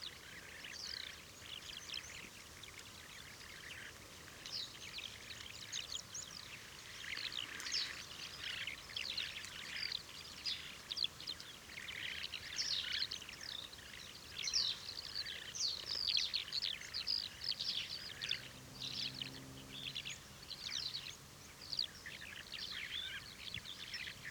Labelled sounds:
Calandra Lark (Melanocorypha calandra)